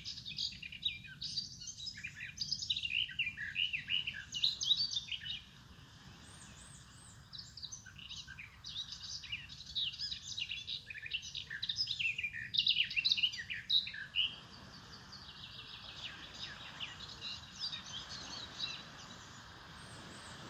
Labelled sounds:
Garden Warbler (Sylvia borin)
- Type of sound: song